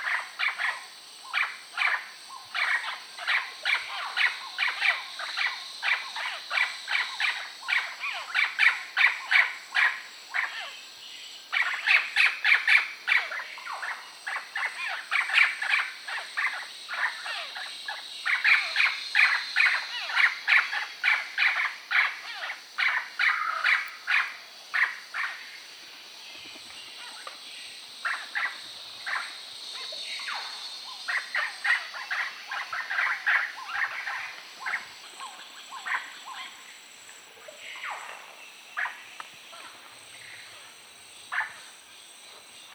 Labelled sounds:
Russet-backed Oropendola (Psarocolius angustifrons)
- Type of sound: call